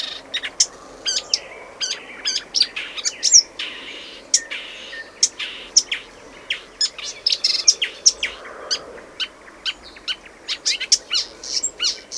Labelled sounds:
Marsh Warbler (Acrocephalus palustris)
- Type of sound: song